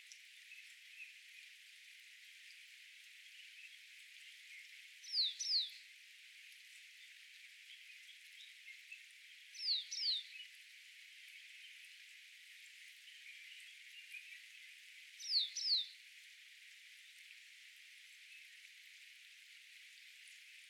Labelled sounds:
African Pied Wagtail (Motacilla aguimp)
- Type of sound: call